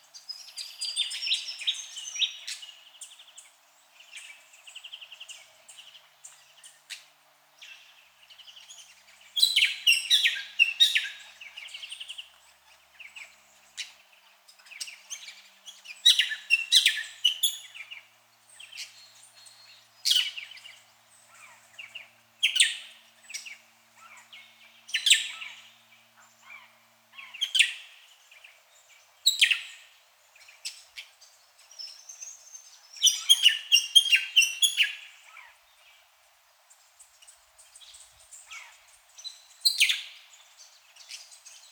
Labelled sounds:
Crescent Honeyeater (Phylidonyris pyrrhopterus)
- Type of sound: song